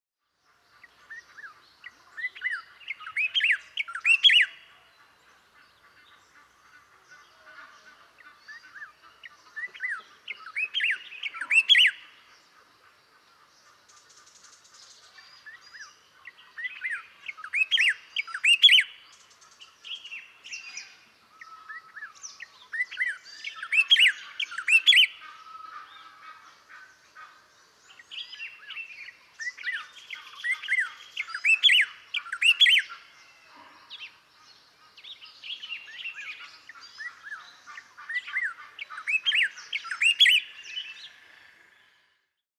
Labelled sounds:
White-browed Robin-Chat (Cossypha heuglini)